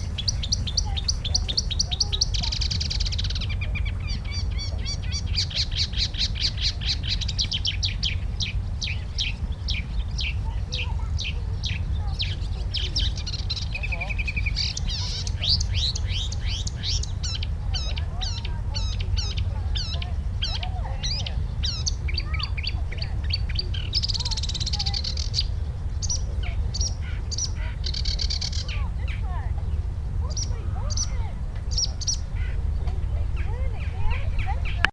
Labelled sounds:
Marsh Warbler (Acrocephalus palustris)
- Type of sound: song